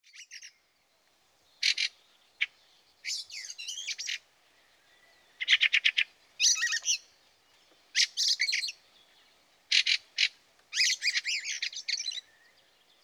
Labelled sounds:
Fieldfare (Turdus pilaris)
- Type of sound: song
- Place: Hornborgasjön, Västra Götaland, Sweden
- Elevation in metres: 120
- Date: 2015-06-05 02:44